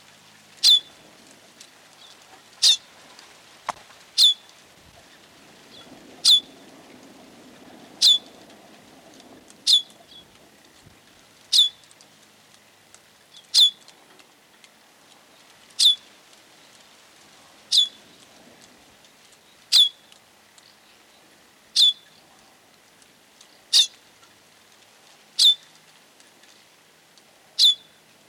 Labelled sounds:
Red-breasted Blackbird (Leistes militaris)
- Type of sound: call